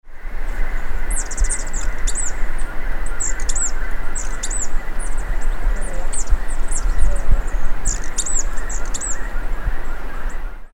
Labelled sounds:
Unstreaked Tit-Tyrant (Uromyias agraphia)
- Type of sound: call?
- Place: Carrizales, Abra Malaga Area, Cusco, Peru
- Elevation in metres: 3200
- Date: 2008-04-12 9:00
- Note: Flock of at c. 5